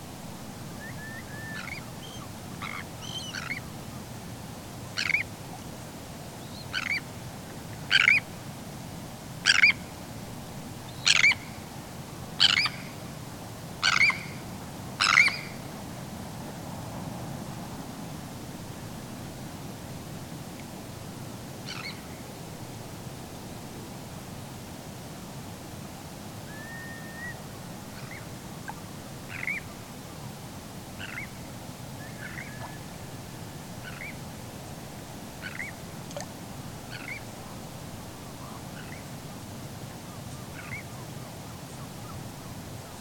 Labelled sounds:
Sandwich Tern (Thalasseus sandvicensis)
- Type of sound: nocturnal flight call
- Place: Ireland (near Ballyvoge), Cork, County Cork, Ireland
- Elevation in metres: 50
- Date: 2021-08-13 03:00